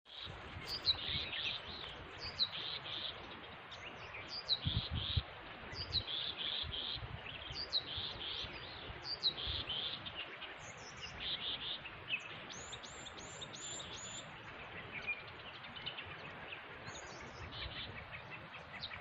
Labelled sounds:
White-bellied Tit (Melaniparus albiventris)
- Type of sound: call
- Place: Rombo near Lemong'o Kajiado County, Kenya
- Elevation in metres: 1200
- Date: 2020-08-10 12:15